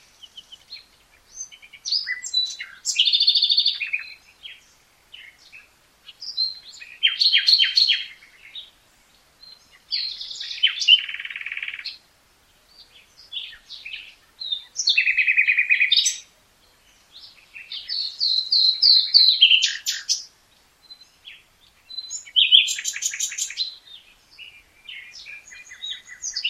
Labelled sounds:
Common Nightingale (Luscinia megarhynchos)
- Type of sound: song